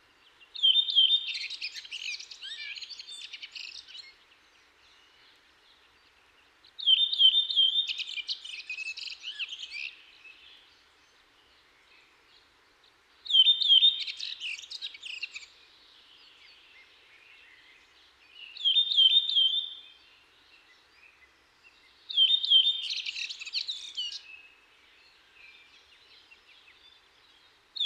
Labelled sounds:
Redwing (Turdus iliacus)
- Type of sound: song